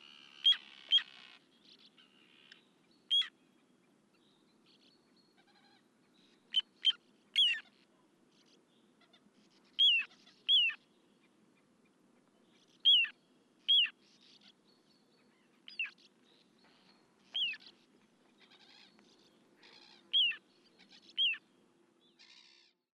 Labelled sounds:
Little Ringed Plover (Charadrius dubius)